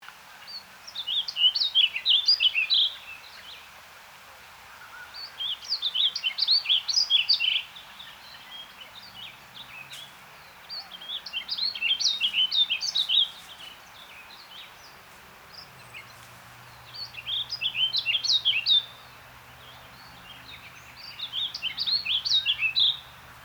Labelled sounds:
Warbling Vireo (Vireo gilvus)
- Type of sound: song
- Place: Chicken Creek, Pine Forest Range, Humboldt County, Nevada, United States
- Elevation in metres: 2100
- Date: 2020-07-06 17:30
- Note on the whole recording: About 5m away in riparian aspen stand with willow understory